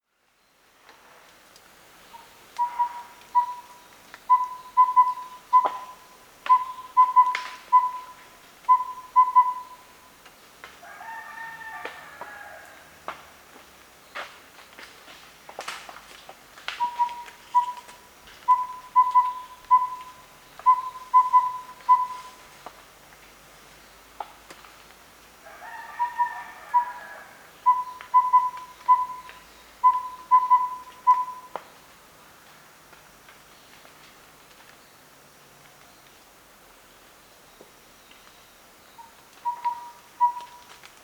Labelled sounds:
Collared Owlet (Taenioptynx brodiei)
- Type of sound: song
- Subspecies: brodiei
- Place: Telecom loop. Fraser's Hill (Bukit Fraser), Pahang, Malaysia
- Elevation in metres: 1300
- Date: 2017-01-20 09:06